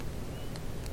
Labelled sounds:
Swainson's Thrush (Catharus ustulatus)
- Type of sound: flight call, nocturnal flight call
- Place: Dover, Kent County, Delaware, United States
- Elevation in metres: 10
- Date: 2016-08-12 00:00